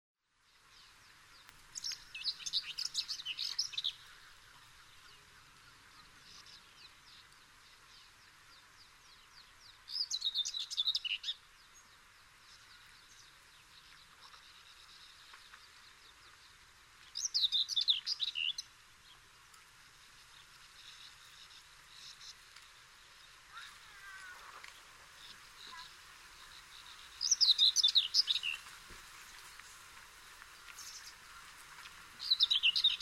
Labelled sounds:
Common Whitethroat (Curruca communis)
- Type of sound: song
- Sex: male
- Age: adult
- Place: Minicamping De Witboom (near Werkendam), Land van Altena, Noord-Brabant, Netherlands
- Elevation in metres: 0
- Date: 2022-05-28 09:30